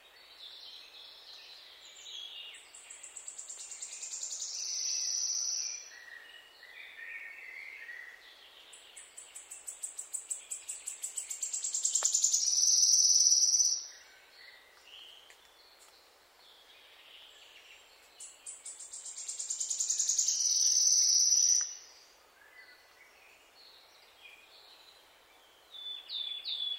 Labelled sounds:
Wood Warbler (Phylloscopus sibilatrix)
- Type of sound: song